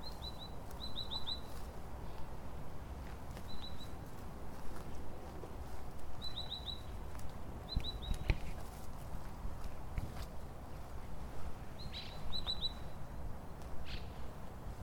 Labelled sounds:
Great Tit (Parus major)
- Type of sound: call